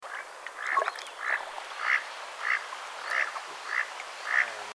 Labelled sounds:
Meller's Duck (Anas melleri)
- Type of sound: call
- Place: Bemenavika, Madagascar
- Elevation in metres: 1700
- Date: 2019-08-13